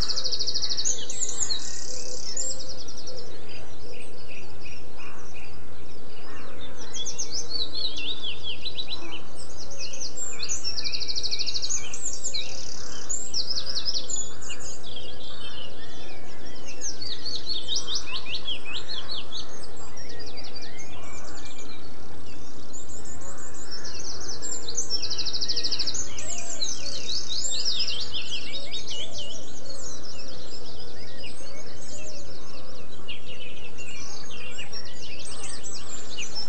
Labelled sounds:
Willow Warbler (Phylloscopus trochilus)
- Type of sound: song